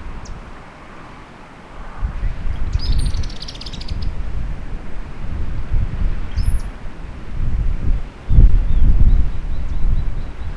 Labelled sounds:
Brown-headed Cowbird (Molothrus ater)